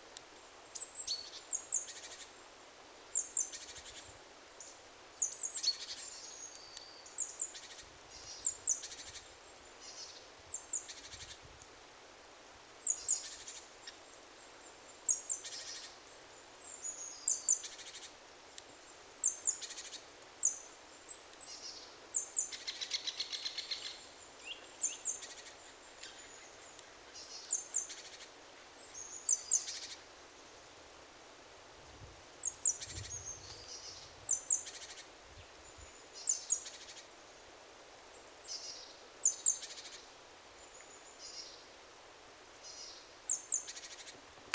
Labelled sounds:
Eurasian Blue Tit (Cyanistes caeruleus)
- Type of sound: call